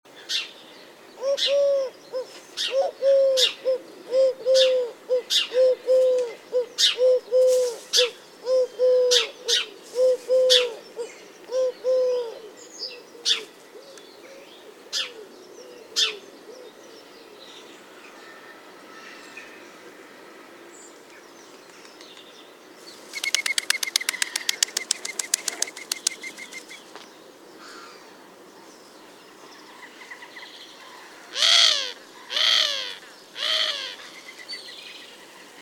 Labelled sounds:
Eurasian Collared Dove (Streptopelia decaocto)
- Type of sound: call, song
- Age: adult
- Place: Huizen, Huizen, North Holland, Netherlands
- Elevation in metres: 0
- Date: 2010-03-14
- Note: Song, wing clapping and anxiety call of presumed male